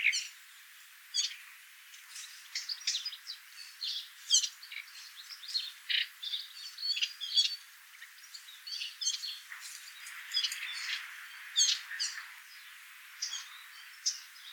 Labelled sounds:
Eurasian Blackcap (Sylvia atricapilla)